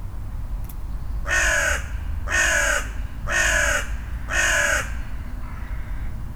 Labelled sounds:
Hooded Crow (Corvus cornix)
- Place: Dziki Park Angielski na Gocławiu (near Warszawa), Warszawa, Mazowieckie, Poland
- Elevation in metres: 80
- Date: 2024-03-13 06:00